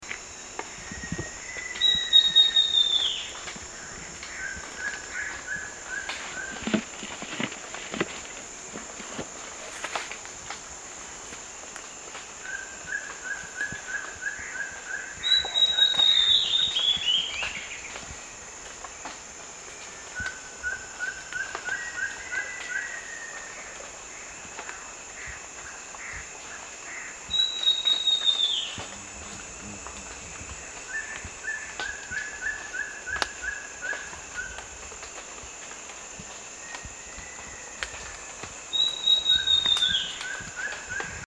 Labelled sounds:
Southern Chestnut-tailed Antbird (Sciaphylax hemimelaena)
- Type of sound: song
- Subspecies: hemimelaena
- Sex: male
- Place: Rio Chandless - Parque Estadual Chandless, Manoel Urbano - Acre, Brazil
- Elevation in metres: 180
- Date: 2019-05-07 07:00